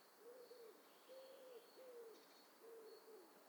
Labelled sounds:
Common Wood Pigeon (Columba palumbus)
- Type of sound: call
- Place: Verrone, Biella, Piedmont, Italy
- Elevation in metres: 260
- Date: 2014-06-06 09:00